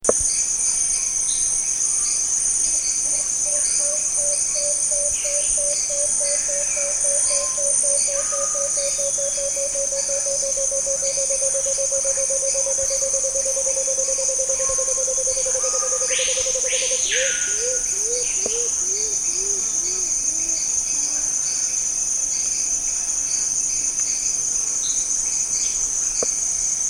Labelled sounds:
Striated Antthrush (Chamaeza nobilis)
- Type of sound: song
- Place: Manú Province, Madre de Dios, Peru
- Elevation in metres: 440
- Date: 2014-08-14 08:00
- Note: Calling from terra firme forest